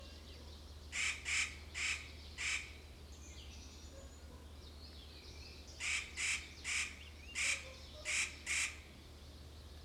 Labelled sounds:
Spotted Nutcracker (Nucifraga caryocatactes)
- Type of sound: call
- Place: Lama Monastery, nr Wolong, Sichuan, China
- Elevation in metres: 2200
- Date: 2022-06-17 9:00